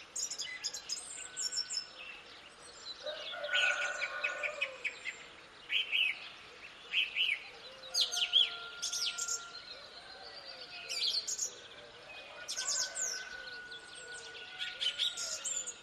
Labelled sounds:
Song Thrush (Turdus philomelos)
- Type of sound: song